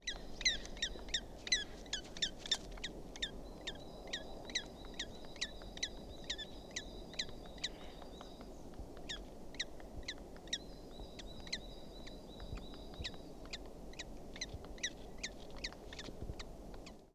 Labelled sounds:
Grey-headed Woodpecker (Picus canus)
- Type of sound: call
- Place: Häggnäs, Vindeln Municipality, Västerbottens län, Sweden
- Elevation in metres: 130
- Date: 2019-02-19 09:30